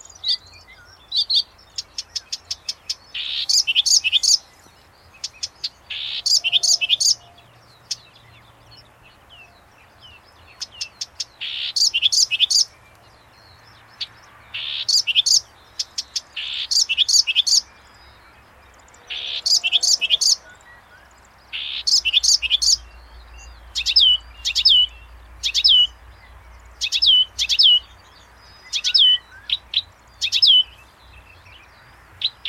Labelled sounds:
Blyth's Reed Warbler (Acrocephalus dumetorum)
- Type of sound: song